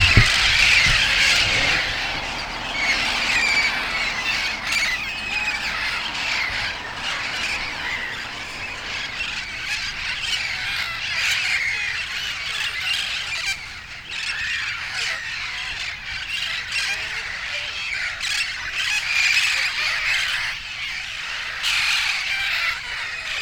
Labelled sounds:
Red-crowned Amazon (Amazona viridigenalis)
- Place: Joe & Tony Oliveira Park (near Brownsville), Cameron County, Texas, United States
- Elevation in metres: 10
- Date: 2021-11-09 17:30